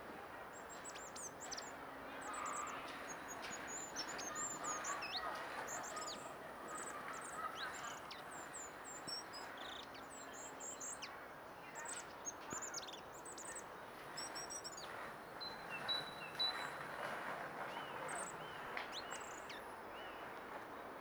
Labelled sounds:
Goldcrest (Regulus regulus)
- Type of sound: song
- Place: Citadel Park (near Poznań), Poznań, Greater Poland Voivodeship, Poland
- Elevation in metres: 80
- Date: 2023-03-21 11:30